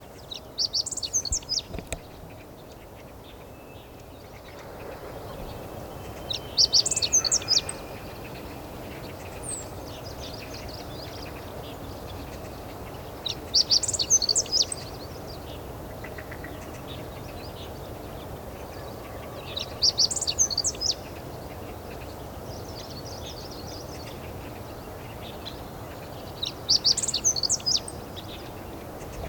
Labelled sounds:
Meadow Bunting (Emberiza cioides)
- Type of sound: song
- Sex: male
- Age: adult
- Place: 大宁水库及其东部永定河废弃河道, Beijing, China
- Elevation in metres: 45
- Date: 2022-05-22 05:34